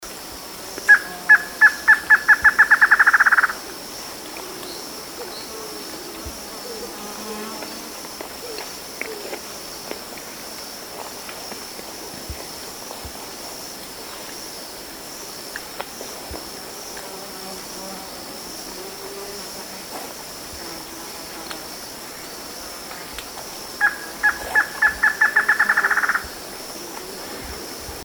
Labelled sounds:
Natterer's Slaty Antshrike (Thamnophilus stictocephalus)
- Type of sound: canto
- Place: Zona Rural, Parecis-RO, Rondônia, Brazil
- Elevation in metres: 325
- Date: 2013-11-28 06:00